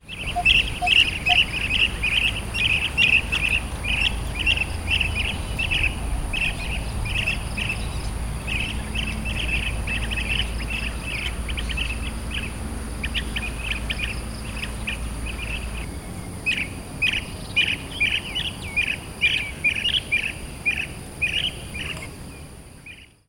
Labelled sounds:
Chestnut-headed Bee-eater (Merops leschenaulti)
- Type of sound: call
- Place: Khao Lak, Phang-nga, Thailand
- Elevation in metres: 10
- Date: 2010-01-08 07:00